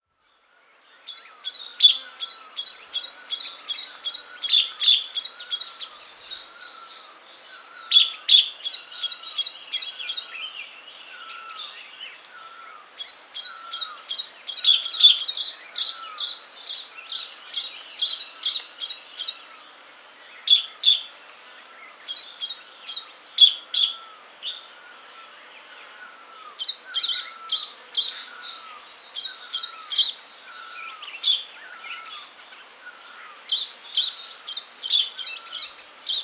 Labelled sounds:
Hill Prinia (Prinia superciliaris)
- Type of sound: call, duet
- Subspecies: erythropleura
- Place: KM34.5 Ridge Fork, Doi Inthanon National Park, Thailand
- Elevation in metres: 1600
- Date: 2021-03-25 12:01